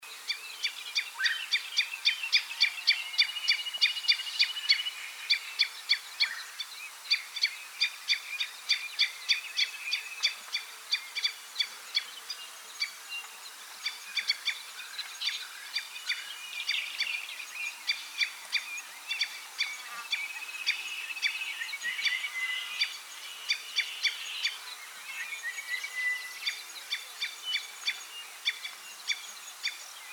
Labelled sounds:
Trilling Cisticola (Cisticola woosnami)
- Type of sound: call
- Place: Lake Mburo National Park, Kiruhura, Western Region, Uganda
- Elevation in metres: 1300
- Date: 2015-02-22 15:58
- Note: Same individual as in XC218080. Habitat: accacia savanna